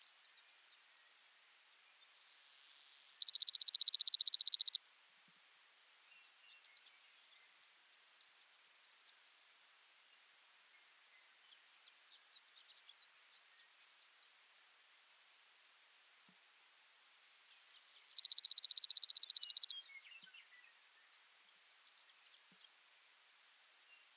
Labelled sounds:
Brewer's Sparrow (Spizella breweri)
- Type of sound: song